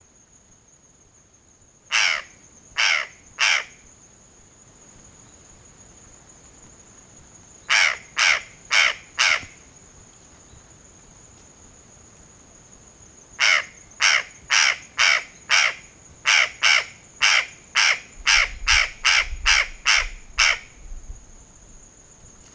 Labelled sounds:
Purplish Jay (Cyanocorax cyanomelas)
- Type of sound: call
- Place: Pilcomayo, Formosa, Argentina
- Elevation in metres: 80
- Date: 2018-04-16 17:00